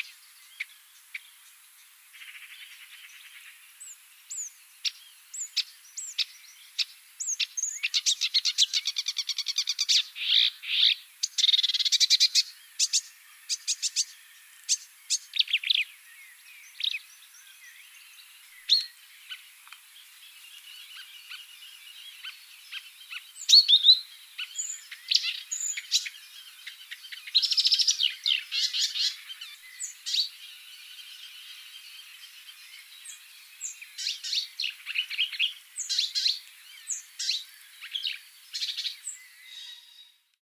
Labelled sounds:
Marsh Warbler (Acrocephalus palustris)
- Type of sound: song